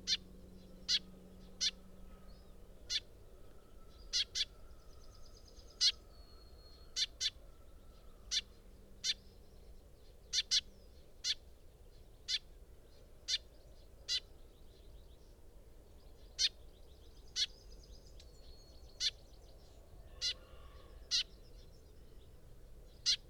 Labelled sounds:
Eurasian Tree Sparrow (Passer montanus)
- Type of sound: call